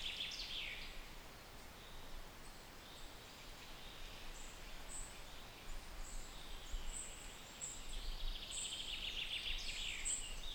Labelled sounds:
Red-breasted Flycatcher (Ficedula parva)
- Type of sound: song